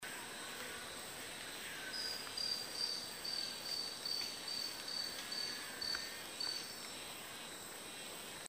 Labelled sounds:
Short-tailed Pygmy Tyrant (Myiornis ecaudatus)
- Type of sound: call
- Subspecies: miserabilis
- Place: Almeirim/Pará, Brazil
- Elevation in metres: 80
- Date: 2011-08-23 17:00